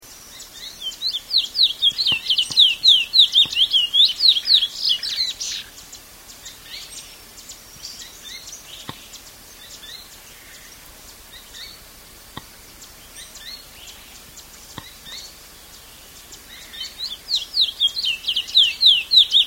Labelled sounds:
Chestnut-bellied Seed Finch (Sporophila angolensis)
- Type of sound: song
- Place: Serranía Bellavista, La Paz, Bolivia
- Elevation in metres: 1250
- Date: 1997-08-29 6:35
- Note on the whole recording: At 1200 m